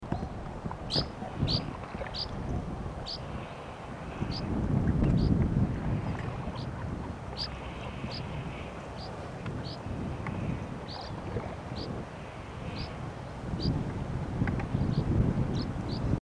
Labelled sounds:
Chilean Swallow (Tachycineta leucopyga)
- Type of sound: flight call
- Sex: female, male
- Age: adult
- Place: Laguna Nimez, Calafate, Santa Cruz, Argentina., Argentina
- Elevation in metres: 180
- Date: 2020-01-12 11:00